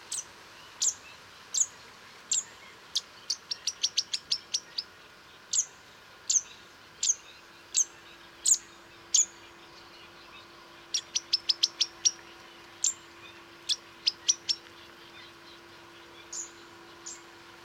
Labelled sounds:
Zitting Cisticola (Cisticola juncidis)